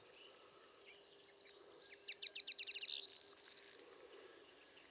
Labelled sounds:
Corn Bunting (Emberiza calandra)
- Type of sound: song
- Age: adult
- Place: Ervedal, Avis, Portalegre, Portugal
- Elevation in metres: 200
- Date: 2023-04-28 08:30